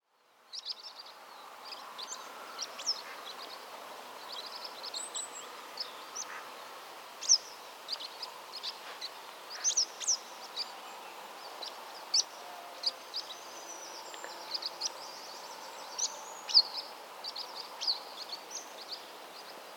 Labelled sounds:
Western Yellow Wagtail (Motacilla flava)
- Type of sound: flight call
- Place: Nansen Hill (near Ventnor), Isle of Wight, England, United Kingdom
- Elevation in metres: 220
- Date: 2023-09-14 07:30
- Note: Flyover with meadow pipits